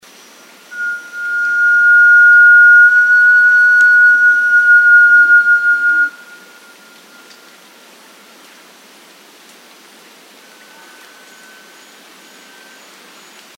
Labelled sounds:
Brazilian Tinamou (Crypturellus strigulosus)
- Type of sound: song
- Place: Serra dos Carajás, PA, Brazil
- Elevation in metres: 580
- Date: 2006-01-22 17:00